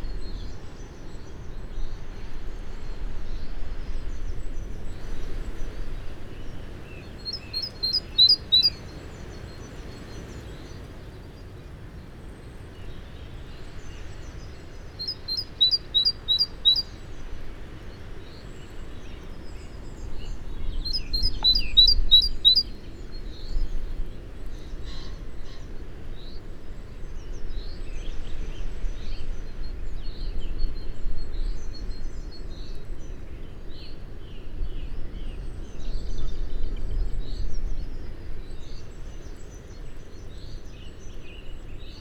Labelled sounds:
Great Tit (Parus major)
- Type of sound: call